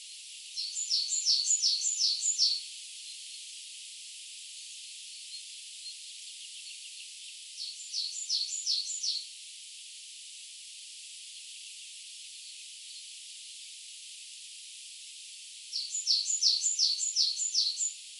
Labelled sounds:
Coal Tit (Periparus ater)
- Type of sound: song